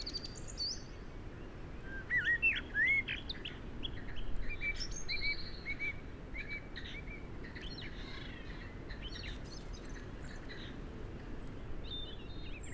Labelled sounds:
Common Blackbird (Turdus merula)
- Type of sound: song
- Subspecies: merula
- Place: Ryedale District, (near West Lutton), North Yorkshire, England, United Kingdom
- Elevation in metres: 90
- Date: 2019-04-08 05:37